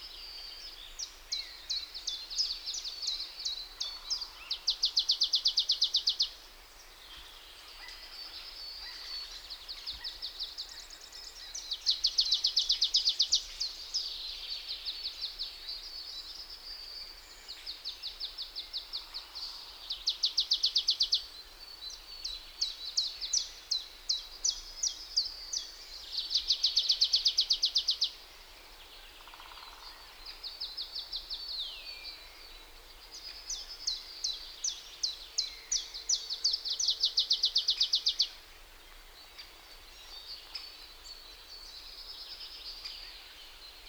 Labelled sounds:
Marsh Tit (Poecile palustris)